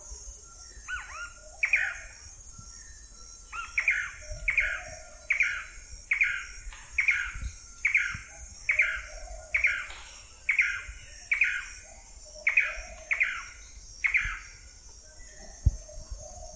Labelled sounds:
Blue-backed Manakin (Chiroxiphia pareola)
- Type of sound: call, song
- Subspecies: napensis
- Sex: male
- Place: Tipishca, Sucumbios, Ecuador
- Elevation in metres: 280
- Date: 2017-11-15 16:00
- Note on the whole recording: Backround noise filtered